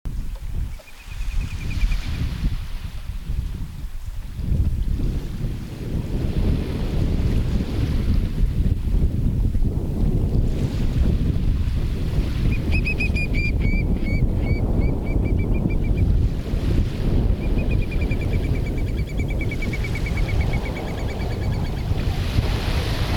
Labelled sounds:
Eurasian Whimbrel (Numenius phaeopus)
- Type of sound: alarm call, call
- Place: Maputo, Cidade de Maputo, Mozambique
- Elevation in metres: 0
- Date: 2016-09-15 08:30
- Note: This Whimbrel called once on the ground with the tittering call then took flight delvering a series of alarm calls. The bird shows the characters of the recently recognised form rogachevae (Tomkovich 2008)